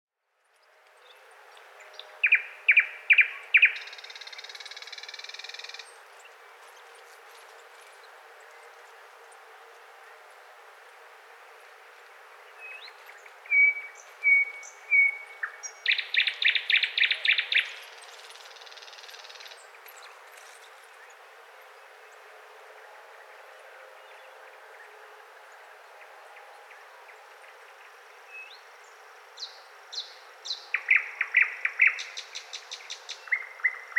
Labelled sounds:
Thrush Nightingale (Luscinia luscinia)
- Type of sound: song
- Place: Sala Municipality, Västmanland County, Sweden
- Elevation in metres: 60
- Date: 2022-06-04 23:30